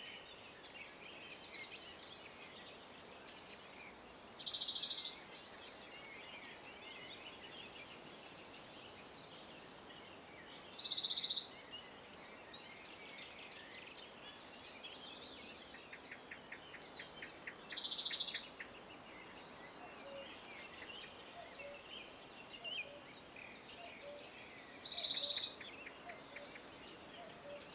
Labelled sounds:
Western Bonelli's Warbler (Phylloscopus bonelli)
- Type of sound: song